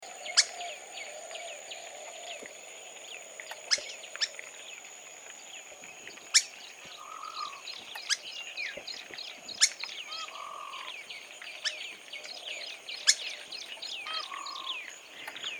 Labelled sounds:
Sirkeer Malkoha (Taccocua leschenaultii)
- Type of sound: call
- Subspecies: leschenaultii
- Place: Udawalawe NP, Uva Province, Sri Lanka
- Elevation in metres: 120
- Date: 2014-12-22